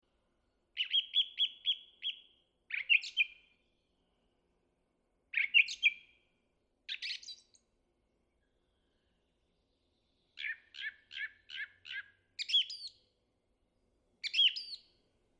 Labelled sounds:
Song Thrush (Turdus philomelos)
- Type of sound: song
- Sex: male
- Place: Furnes, Hosbjor, county of Hedmark, Norway
- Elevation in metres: 420
- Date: 2014-04-30 06:00